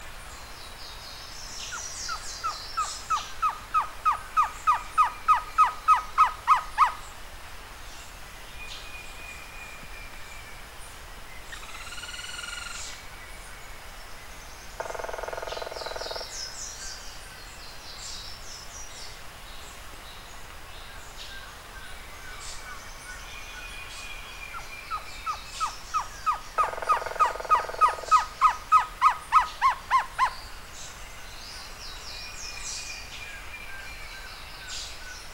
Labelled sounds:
Surucua Trogon (Trogon surrucura)
- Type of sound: song
- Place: Intervales National Park, Sao Paulo, Brazil
- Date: 2004-08-05 06:30
- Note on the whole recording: ID certainty 100%. (Archiv. tape 330 side B track 15 seq. A)